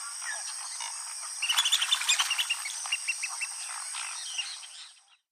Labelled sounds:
Black-bellied Whistling Duck (Dendrocygna autumnalis)
- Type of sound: call, flight call
- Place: Reserva Ecológica de Guapi Açu (REGUA), RJ, Brazil
- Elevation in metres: 30
- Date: 2015-10-29 17:30
- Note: same birds as XC287868 taking off